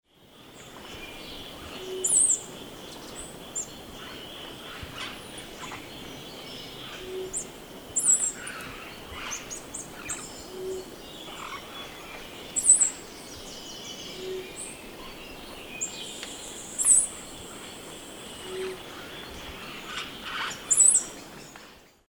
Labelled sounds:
Beryl-spangled Tanager (Tangara nigroviridis)
- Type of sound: call
- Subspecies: nigroviridis
- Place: Napo: 'Cabañas San Isidro', 1-2 km SW Cosanga, Ecuador
- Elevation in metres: 2100